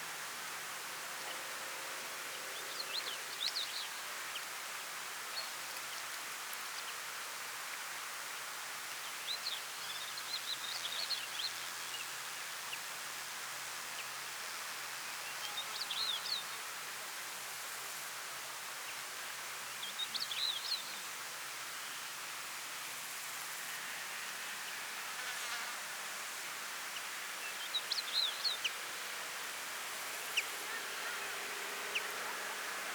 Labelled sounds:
Thekla's Lark (Galerida theklae)